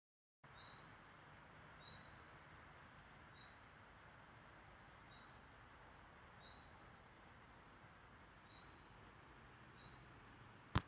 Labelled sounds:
Common Redstart (Phoenicurus phoenicurus)
- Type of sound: call
- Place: Bibbiena Corsalone (near Corsalone), Provincia di Arezzo, Toscana, Italy
- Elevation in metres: 320
- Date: 2022-08-15 10:00